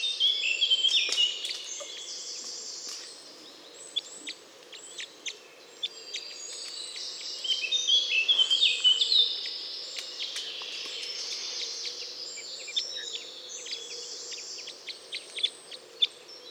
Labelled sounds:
Red Crossbill (Loxia curvirostra)